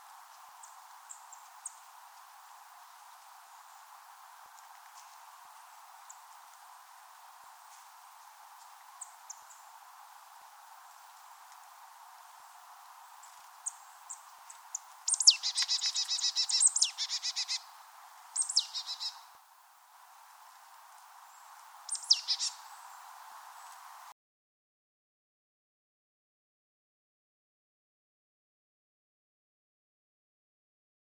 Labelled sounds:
Marsh Tit (Poecile palustris)
- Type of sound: call